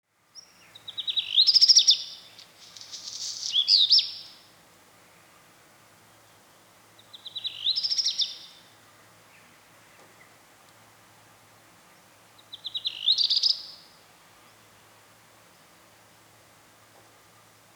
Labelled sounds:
Black Redstart (Phoenicurus ochruros)
- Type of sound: song
- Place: Cordes-sur-Ciel, Tarn, Occitanie, France
- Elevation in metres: 280
- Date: 2021-04-17 07:15
- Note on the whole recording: r05 + em172